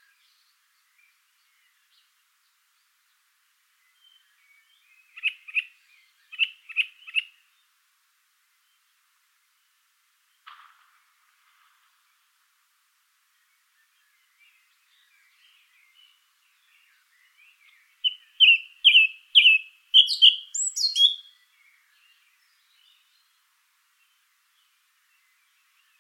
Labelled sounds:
Song Thrush (Turdus philomelos)
- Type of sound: song